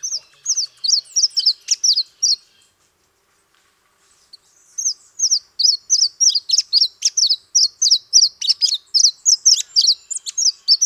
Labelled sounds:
Glossy Flowerpiercer (Diglossa lafresnayii)
- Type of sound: song